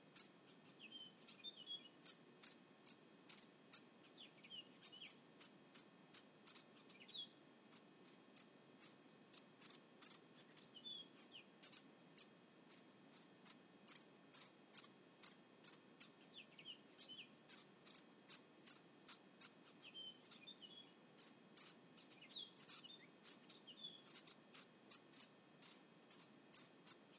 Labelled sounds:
Mountain Tailorbird (Phyllergates cucullatus)